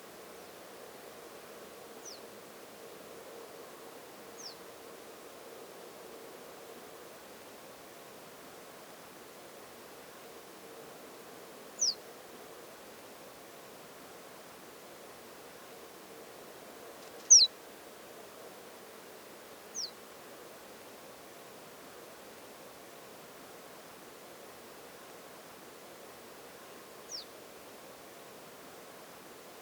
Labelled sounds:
Common Reed Bunting (Emberiza schoeniclus)
- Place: Avrillé, Maine-et-Loire, Pays de la Loire, France
- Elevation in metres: 30
- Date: 2020-11-04 05:30